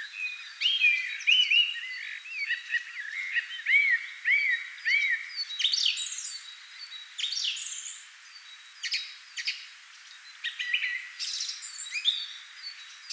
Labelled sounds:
Song Thrush (Turdus philomelos)
- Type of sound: song